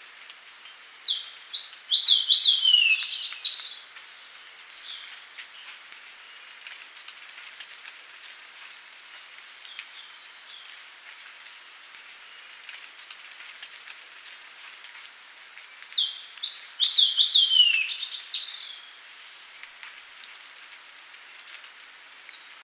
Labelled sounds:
Sooty Fox Sparrow (Passerella unalaschcensis)
- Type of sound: song